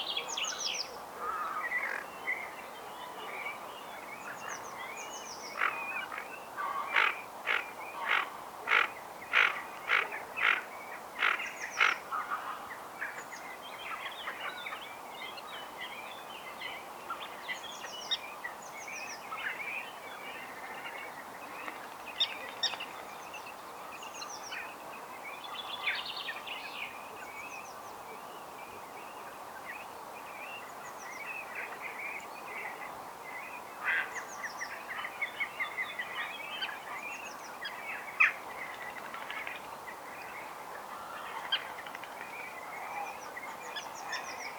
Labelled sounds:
Tufted Duck (Aythya fuligula)
- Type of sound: call